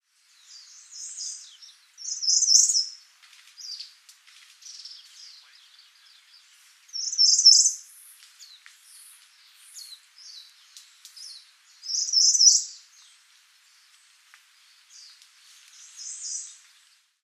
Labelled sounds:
Ijima's Leaf Warbler (Phylloscopus ijimae)
- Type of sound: song
- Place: Miyakejima, Tokyo, Japan
- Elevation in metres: 60
- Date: 2014-08-22 09:00